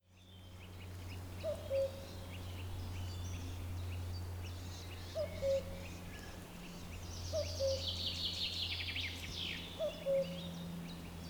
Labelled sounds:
Common Cuckoo (Cuculus canorus)
- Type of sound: song
- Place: Naturpark Stromberg-Heuchelberg, Baden-Württemberg, Germany
- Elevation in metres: 320
- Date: 2017-05-05 15:37
- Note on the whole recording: Deciduous forest. High-pass filter 300 Hz 6 dB. Same bird as XC402396, XC402395